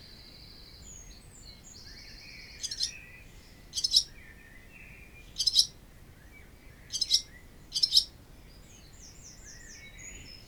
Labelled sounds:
Barn Swallow (Hirundo rustica)
- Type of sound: song